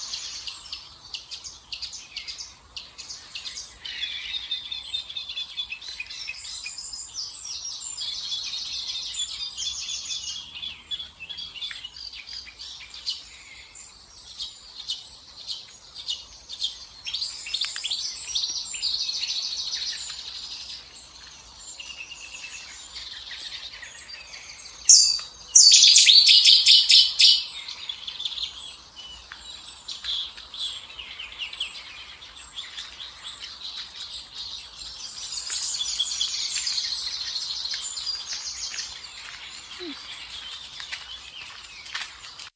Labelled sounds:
Marsh Warbler (Acrocephalus palustris)